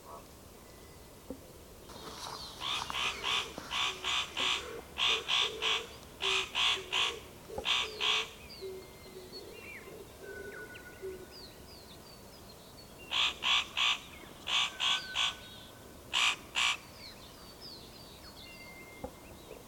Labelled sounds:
Spotted Nutcracker (Nucifraga caryocatactes)
- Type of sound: call
- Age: adult
- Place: Bogdain Khid, Bayanzurkh, Ulaanbaatar, Mongolia
- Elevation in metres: 1700
- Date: 2023-05-22 06:00